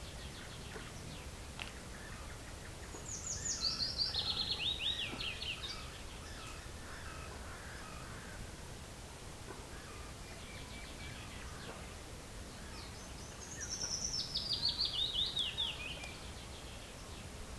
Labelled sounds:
Willow Warbler (Phylloscopus trochilus)
- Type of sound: song